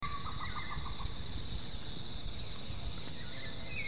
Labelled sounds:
White-rimmed Warbler (Myiothlypis leucoblephara)
- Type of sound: song
- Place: Paraje María Soledad, Dpto Gral Belgrano, Misiones, Argentina
- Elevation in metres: 320
- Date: 2006-10-24 8:00